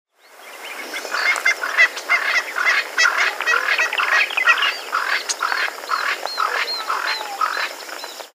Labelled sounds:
Red-necked Spurfowl (Pternistis afer)
- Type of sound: call
- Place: Kavirondo Escarpment, Kenya
- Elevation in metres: 1300
- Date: 2012-02-18 18:30